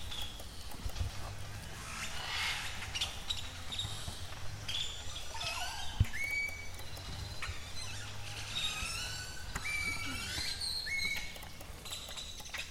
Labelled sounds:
Great-tailed Grackle (Quiscalus mexicanus)
- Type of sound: song